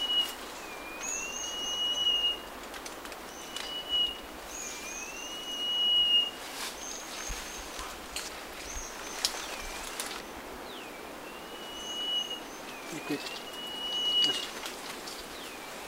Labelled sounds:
Crossley's Vanga (Mystacornis crossleyi)
- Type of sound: song